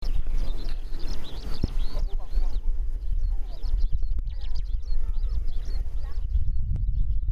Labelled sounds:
Oriental Skylark (Alauda gulgula)
- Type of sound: song
- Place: Wakema (near Shwelaung), Myaungmya, Ayeyarwady, Myanmar
- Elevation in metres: 0
- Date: 2023-01-20 08:30